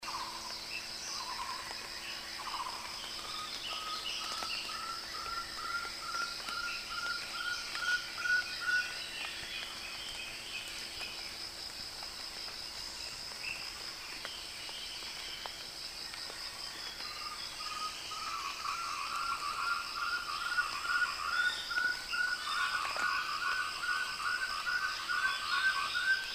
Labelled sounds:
Taiwan Partridge (Arborophila crudigularis)
- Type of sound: song
- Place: Huben, Taiwan
- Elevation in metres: 270
- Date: 2009-04-27 07:30